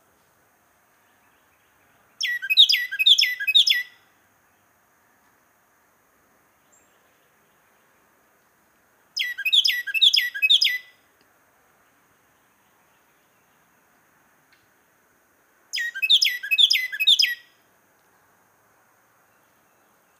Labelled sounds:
Carolina Wren (Thryothorus ludovicianus)
- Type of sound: song